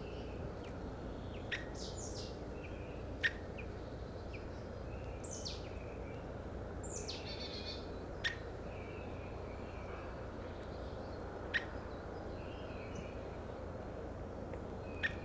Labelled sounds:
White-backed Woodpecker (Dendrocopos leucotos)
- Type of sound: call